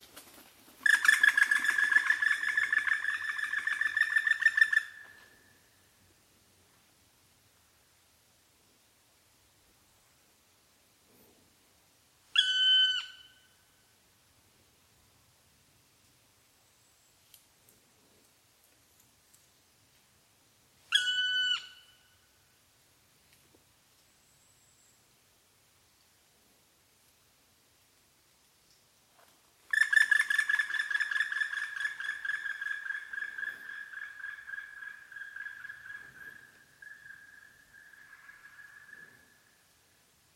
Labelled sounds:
Black Woodpecker (Dryocopus martius)
- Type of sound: alarm call
- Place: Suure-Jaani Parish, Viljandi maakond, Estonia
- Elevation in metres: 30
- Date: 2015-08-29 09:00
- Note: Editing with Audacity. Some empty parts cut out. Bird feeding